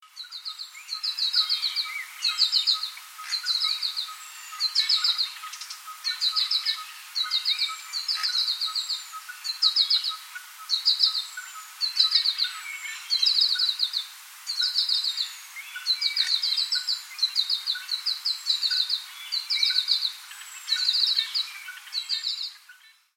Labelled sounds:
Collared Sunbird (Hedydipna collaris)
- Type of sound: call
- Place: Port Alfred, Eastern Cape, South Africa
- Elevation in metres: 0
- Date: 2017-02-03 06:08
- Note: Calling from a stand of exotic Eucalyptus